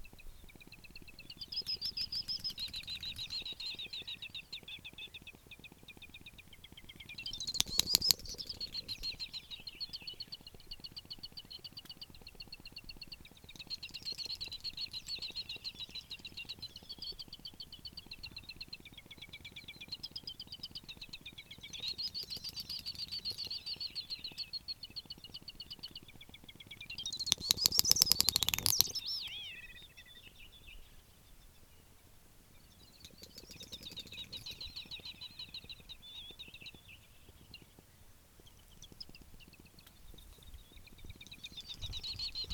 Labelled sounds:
Great Snipe (Gallinago media)
- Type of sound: song